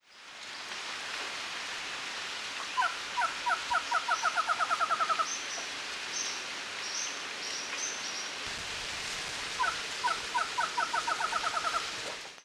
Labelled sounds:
Castelnau's Antshrike (Thamnophilus cryptoleucus)
- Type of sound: song
- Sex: male
- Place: Ilha Marchantaria, Amazonas, Brazil
- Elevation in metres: 10
- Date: 2019-03-24 07:30